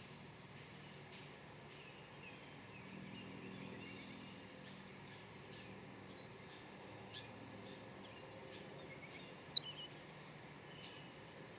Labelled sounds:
Grasshopper Sparrow (Ammodramus savannarum)
- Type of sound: song